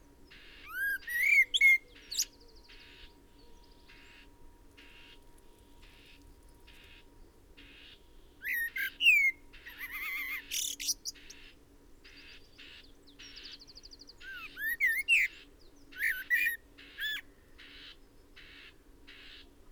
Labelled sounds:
Common Blackbird (Turdus merula)